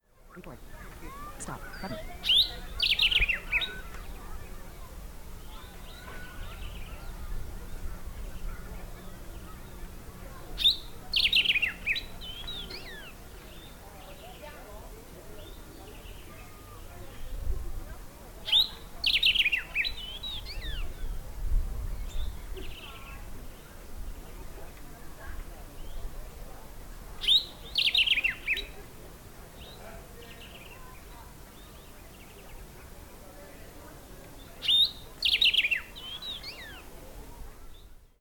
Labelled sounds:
Sombre Greenbul (Andropadus importunus)
- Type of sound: song
- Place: Kirstenbosch Botanical Garden, Cape Town, Western Cape, South Africa
- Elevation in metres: 130
- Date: 2015-11-25 11:00
- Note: No post filtering. Habitat: Botanical Gardens. Individual on perch close to walkway in woodland, relatively close to open area. Weather: warm and sunny